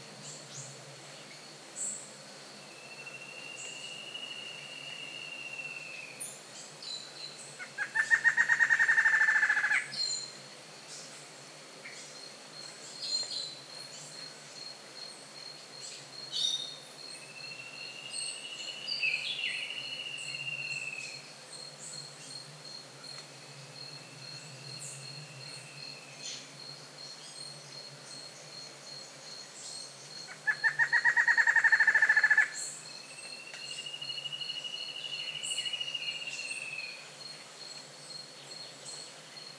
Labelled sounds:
Chestnut-backed Antshrike (Thamnophilus palliatus)
- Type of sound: song